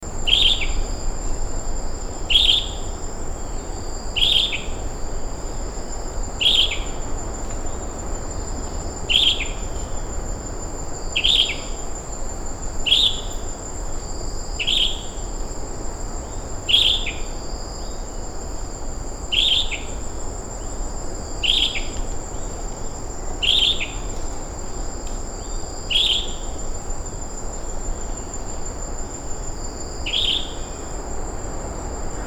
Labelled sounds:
Malagasy Bulbul (Hypsipetes madagascariensis)
- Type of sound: song
- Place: Bobangira Forest, Madagascar
- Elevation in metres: 3
- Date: 2020-10-28 06:20